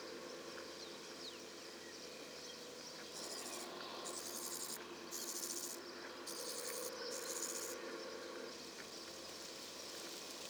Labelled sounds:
Iberian Field Grasshopper (Chorthippus jacobsi)
- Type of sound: calling song
- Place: Hoya de Huesca/Plana de Uesca (near Montmesa), Huesca, Aragón, Spain
- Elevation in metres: 420
- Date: 2022-05-23 14:00